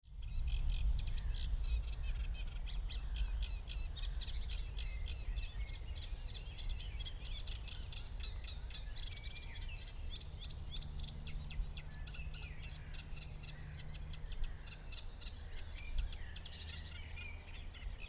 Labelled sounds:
Eurasian Reed Warbler (Acrocephalus scirpaceus)
- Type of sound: song
- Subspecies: scirpaceus
- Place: Moulin-de-Vert, Cartigny, Genève, Switzerland
- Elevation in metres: 350
- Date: 2008-05-23